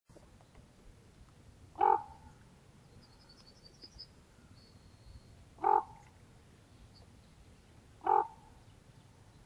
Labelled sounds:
Northern Raven (Corvus corax)
- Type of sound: call
- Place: Oder-Spree (near Storkow (Mark)), Brandenburg, Germany
- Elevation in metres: 40
- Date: 2019-02-24 07:21